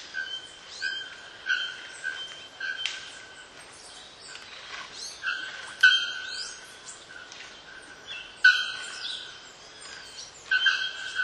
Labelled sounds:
Bare-throated Bellbird (Procnias nudicollis)
- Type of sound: song